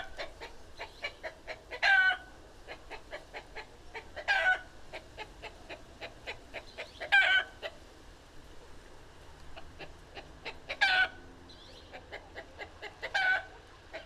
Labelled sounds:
Red Junglefowl (Gallus gallus)
- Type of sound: song